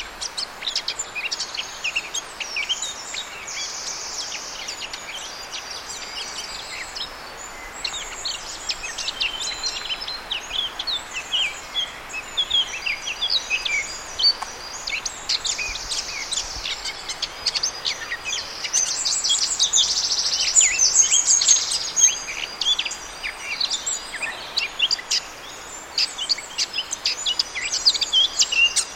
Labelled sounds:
Eurasian Blackcap (Sylvia atricapilla)